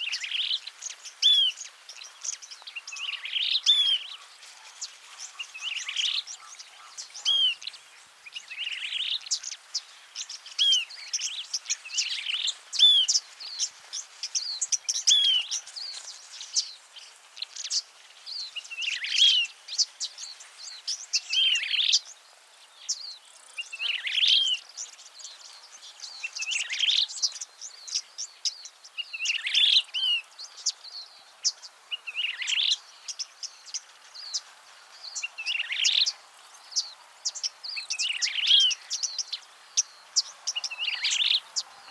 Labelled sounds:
Levaillant's Cisticola (Cisticola tinniens)